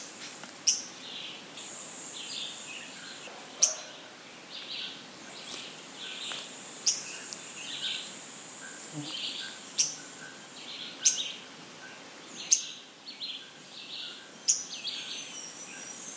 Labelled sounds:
Buff-fronted Foliage-gleaner (Dendroma rufa)
- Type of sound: call
- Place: Estrada da Graciosa, Paraná state, Brazil
- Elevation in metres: 850
- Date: 2021-01-04 15:30